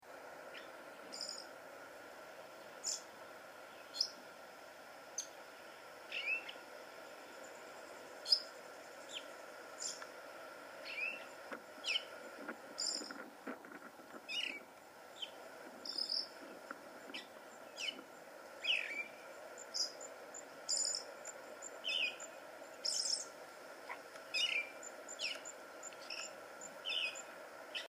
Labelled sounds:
Red-legged Thrush (Turdus plumbeus)
- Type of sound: song
- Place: Delphi, Rolling Harbour, South Abaco, Bahamas
- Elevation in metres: 20
- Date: 2013-06-10 18:00
- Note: Evening song from the very top of a dead tree in the coppice. Classic posing and posturing during lengthy song sequence. Clear call from a distance, so a bit faint and with some background noise from camera video